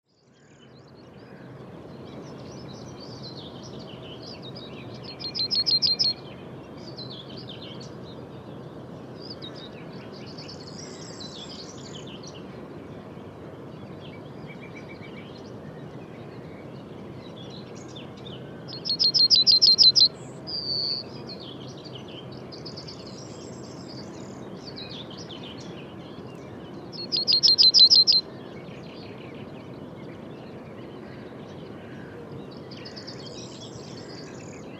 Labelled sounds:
Yellowhammer (Emberiza citrinella)
- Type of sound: song
- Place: Kirschgartshausen, Mannheim, Germany
- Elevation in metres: 97
- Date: 2011-05-14 09:00
- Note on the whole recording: Bird sitting on song perch singing briefly in between preening.Recording equipment: Tascam HD P2, Telinga Pro7 Stereo Dat Mic